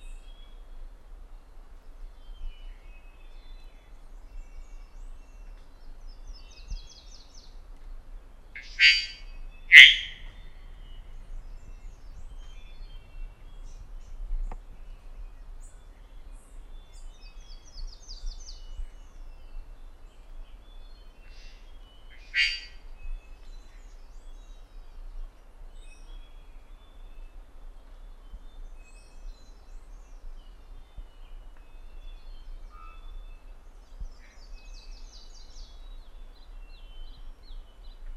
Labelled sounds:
Three-wattled Bellbird (Procnias tricarunculatus)
- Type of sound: song